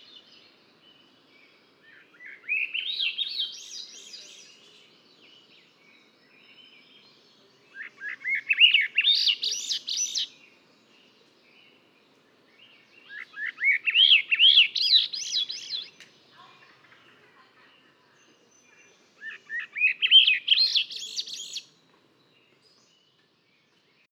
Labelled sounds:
Swainson's Thrush (Catharus ustulatus)
- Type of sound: song